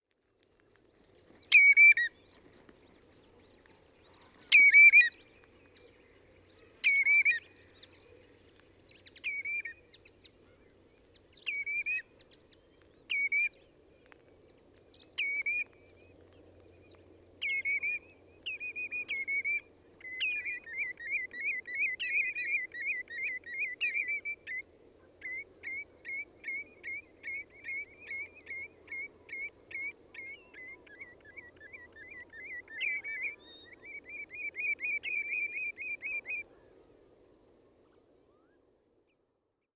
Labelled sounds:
Common Redshank (Tringa totanus)
- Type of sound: call, song
- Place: Arrondissement des Sables-d'Olonne (near Notre-Dame-de-Monts), Vendée, Pays de la Loire, Lim42, France
- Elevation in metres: 0
- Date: 2021-04-08 19:31